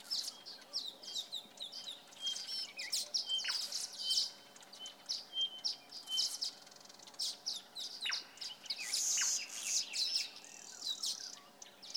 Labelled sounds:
Southern Masked Weaver (Ploceus velatus)
- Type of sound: song